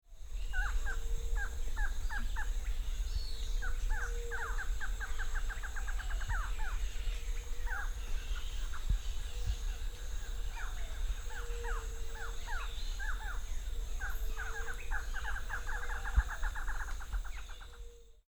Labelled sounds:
Northern Slaty Antshrike (Thamnophilus punctatus)
- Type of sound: song
- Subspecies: huallagae
- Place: Quebrada Upaquihua (Tarapoto) San Martin, Peru
- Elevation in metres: 325
- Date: 2008-10-27 09:30